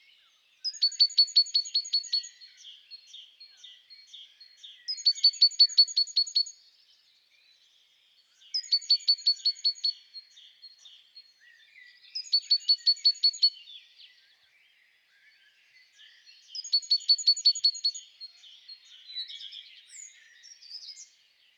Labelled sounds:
Great Tit (Parus major)
- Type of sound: song
- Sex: male
- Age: adult
- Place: Chassey, Côte-d'Or, Bourgogne-Franche-Comté, France
- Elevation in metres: 340
- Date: 2023-04-20 09:00
- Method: in the hand